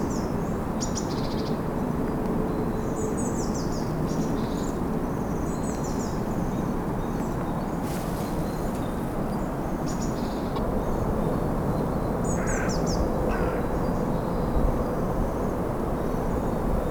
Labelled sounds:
Eurasian Blue Tit (Cyanistes caeruleus)
- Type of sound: song